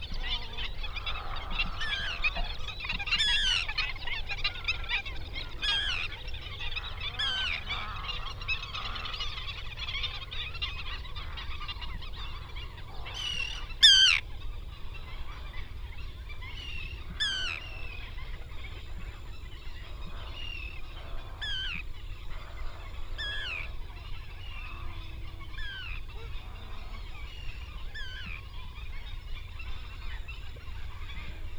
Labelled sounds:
Common Tern (Sterna hirundo)
- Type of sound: call, flight call
- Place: Mas d'Agon, Camargue, France
- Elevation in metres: 0
- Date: 2023-07-09 09:00